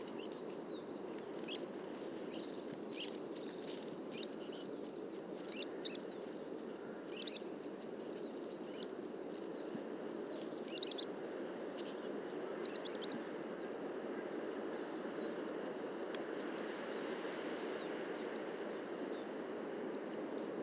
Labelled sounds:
Water Pipit (Anthus spinoletta)
- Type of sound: flight call
- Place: Forêt Domaniale de Rambouillet (near Gambaiseuil), Yvelines, Île-de-France, France
- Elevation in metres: 1500
- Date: 2019-01-26 08:25